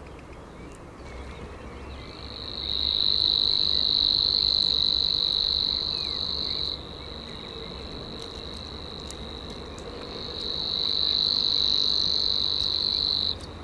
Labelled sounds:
Savi's Warbler (Locustella luscinioides)
- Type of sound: song